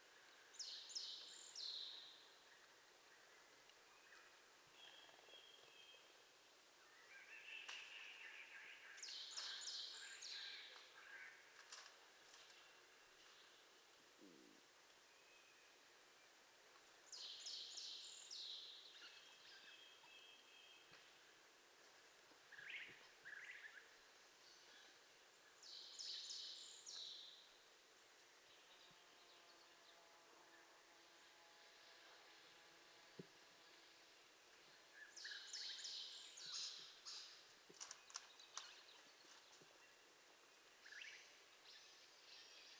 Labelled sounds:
Spotted Wren (Campylorhynchus gularis)